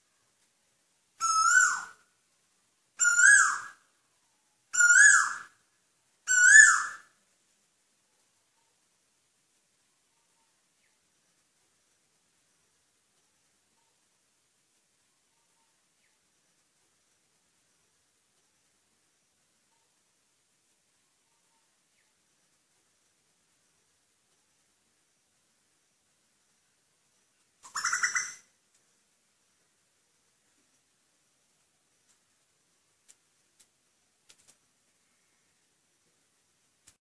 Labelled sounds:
Asian Koel (Eudynamys scolopaceus)
- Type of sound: call